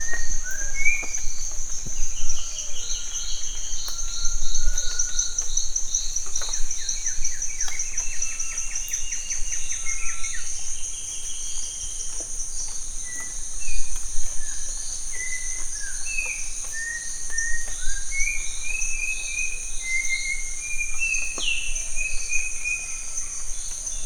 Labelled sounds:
Yellow-backed Oriole (Icterus chrysater)
- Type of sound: song
- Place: Pipeline Road, Soberania National Park, Panama
- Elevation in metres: 70
- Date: 2018-07-03 07:00